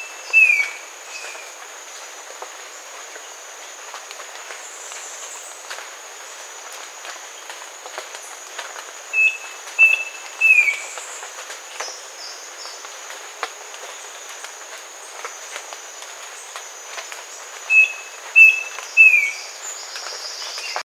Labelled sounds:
Chestnut-backed Antbird (Poliocrania exsul)
- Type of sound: song